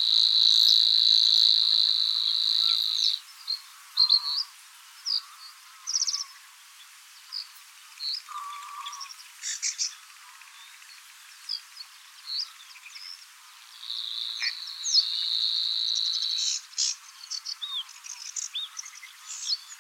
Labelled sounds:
Savi's Warbler (Locustella luscinioides)
- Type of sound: song